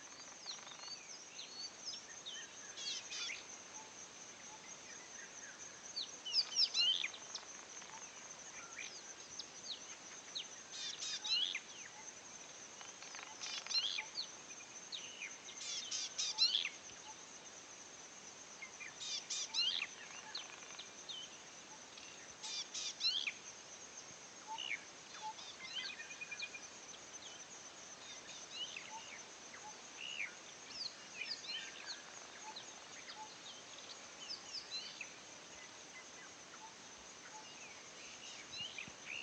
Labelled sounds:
Rattling Cisticola (Cisticola chiniana)
- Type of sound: song